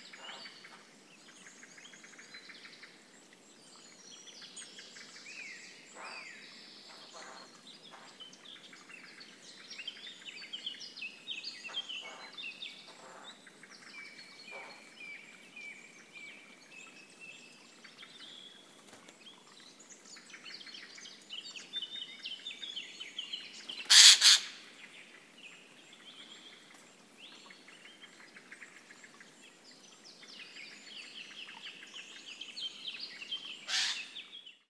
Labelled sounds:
Eurasian Jay (Garrulus glandarius)
- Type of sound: call